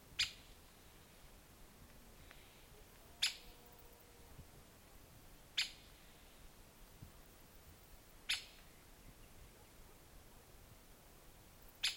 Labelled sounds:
White-winged Woodpecker (Dendrocopos leucopterus)
- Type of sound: call